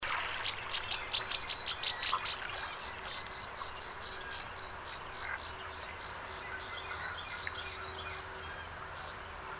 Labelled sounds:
Northern Rough-winged Swallow (Stelgidopteryx serripennis)
- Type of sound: call
- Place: Upper Hanover (near Pennsburg), Montgomery, Pennsylvania, United States
- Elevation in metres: 90
- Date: 2014-04-05 07:15